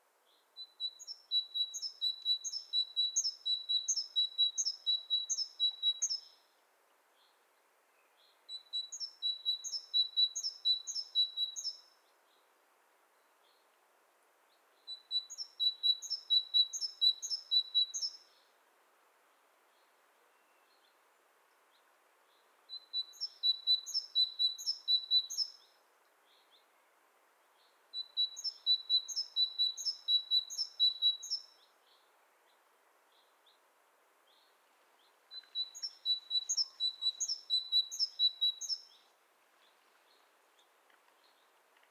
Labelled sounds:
Great Tit (Parus major)
- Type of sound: song